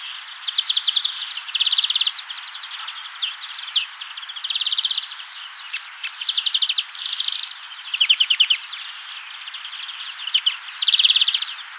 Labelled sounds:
European Greenfinch (Chloris chloris)
- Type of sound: song
- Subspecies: chloris
- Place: Kuligow, Mazowieckie region, Poland
- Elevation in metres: 90
- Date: 2012-02-26 12:59